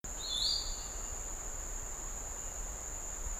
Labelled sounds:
Sao Tome Grosbeak (Crithagra concolor)
- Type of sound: call
- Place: Monte Carmo, Sao Tome
- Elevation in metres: 130
- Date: 2016-08-12 16:00